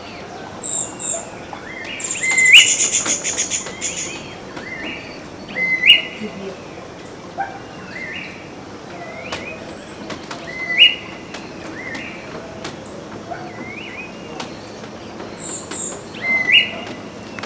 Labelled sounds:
Chestnut-crowned Laughingthrush (Trochalopteron erythrocephalum)
- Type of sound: song
- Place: Gangtok, East Sikkim, Sikkim, India
- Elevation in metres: 2000
- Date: 2019-10-13 05:56